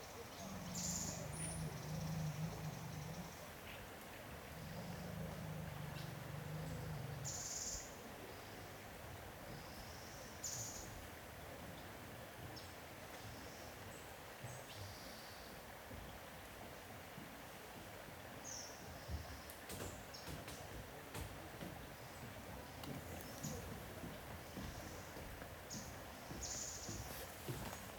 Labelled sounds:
Grey-headed Canary-flycatcher (Culicicapa ceylonensis)
- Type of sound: call
- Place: Wild Elephant Valley, Xishuangbanna Dai Autonomous Prefecture, Yunnan, China
- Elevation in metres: 800
- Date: 2023-12-27 11:00